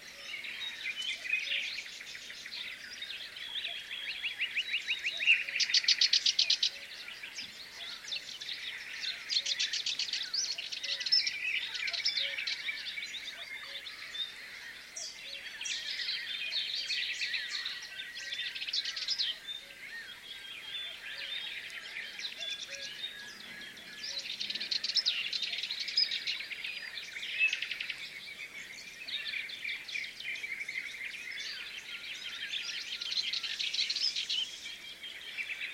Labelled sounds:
Sardinian Warbler (Curruca melanocephala)